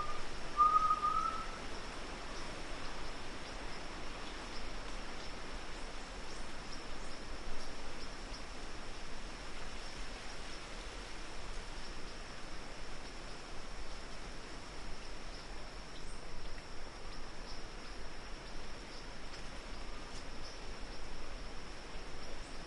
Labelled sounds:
Undulated Tinamou (Crypturellus undulatus)
- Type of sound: song